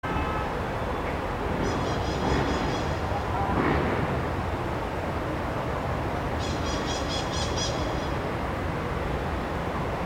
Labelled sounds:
Hispaniolan Parakeet (Psittacara chloropterus)
- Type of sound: flight call
- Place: Santiago De Los Caballeros, Santiago, Dominican Republic
- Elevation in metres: 150
- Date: 2015-01-27 11:00